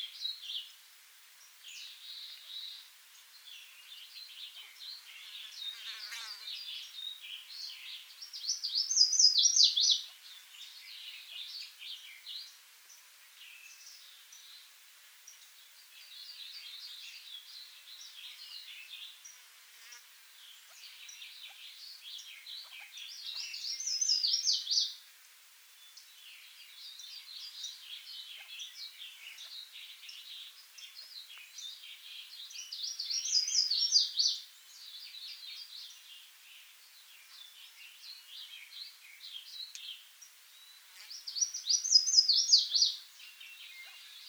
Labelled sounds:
Red-faced Warbler (Cardellina rubrifrons)
- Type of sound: song